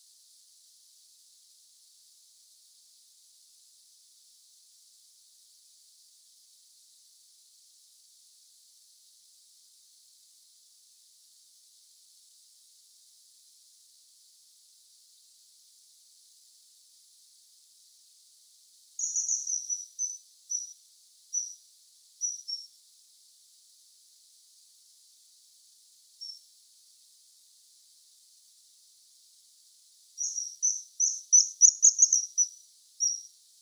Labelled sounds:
Common Kingfisher (Alcedo atthis)
- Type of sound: flight call